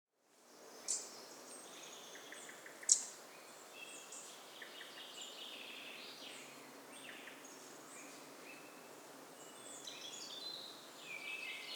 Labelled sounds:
Eurasian Wren (Troglodytes troglodytes)
- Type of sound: call
- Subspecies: hyrcanus
- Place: Makarud, Mazandaran Province, Iran
- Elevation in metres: 1400
- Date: 2022-04-19 16:35